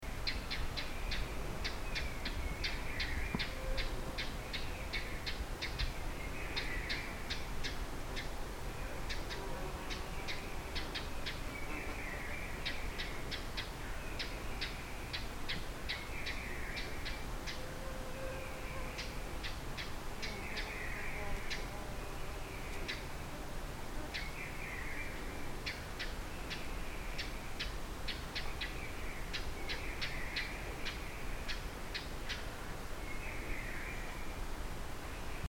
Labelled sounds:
Coraya Wren (Pheugopedius coraya)
- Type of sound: call
- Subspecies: herberti
- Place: Parauapebas, Pará, Brazil
- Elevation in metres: 700
- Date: 2019-04-25 07:00